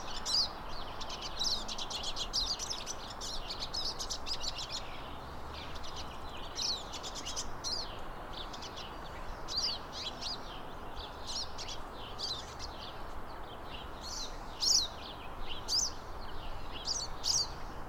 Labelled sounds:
Pine Siskin (Spinus pinus)
- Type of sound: song